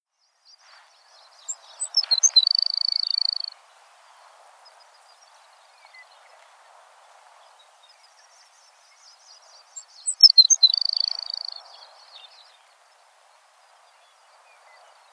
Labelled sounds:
Baird's Sparrow (Centronyx bairdii)
- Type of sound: song
- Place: Wards Dam, Valley County, Montana, United States
- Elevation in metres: 900
- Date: 2015-06-22